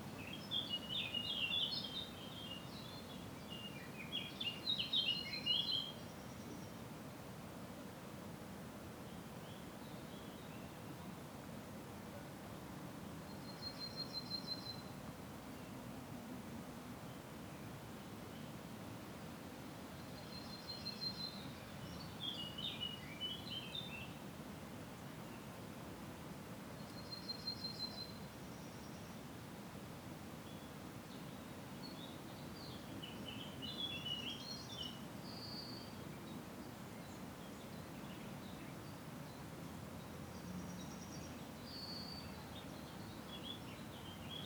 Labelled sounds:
Yellowhammer (Emberiza citrinella)